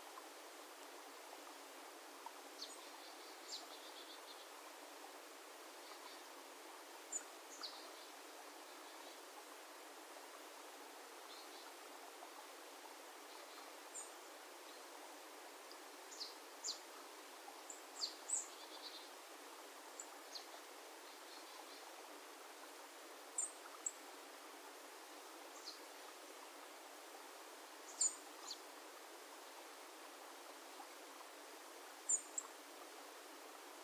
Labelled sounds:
Marsh Tit (Poecile palustris)
- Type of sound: call